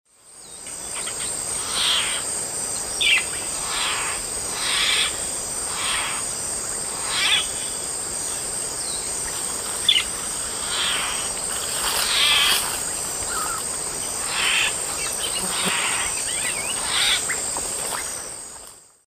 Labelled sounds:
Oriole Blackbird (Gymnomystax mexicanus)
- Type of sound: call, song
- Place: Orellana: 'Yuturi Lodge', s-bank Río Napo, Ecuador
- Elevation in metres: 220